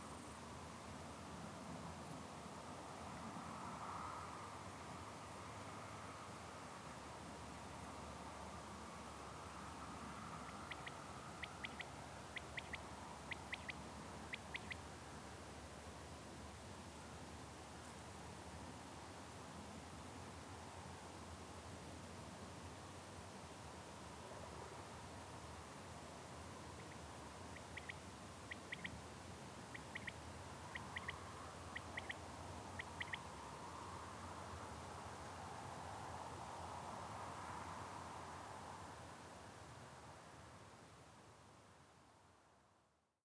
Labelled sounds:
Common Quail (Coturnix coturnix)
- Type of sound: song